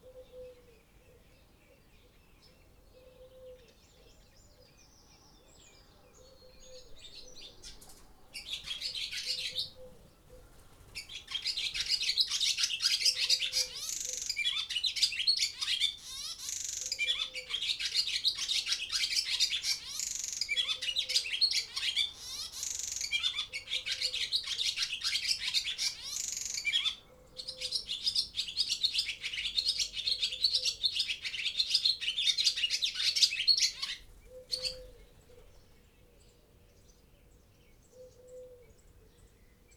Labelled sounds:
Barn Swallow (Hirundo rustica)
- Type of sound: song